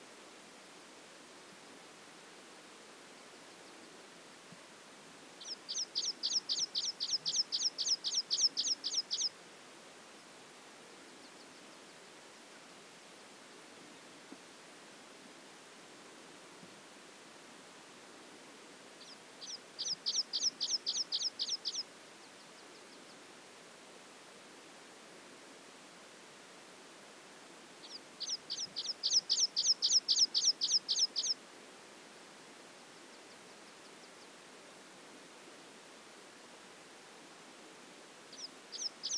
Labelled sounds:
Water Pipit (Anthus spinoletta)
- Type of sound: song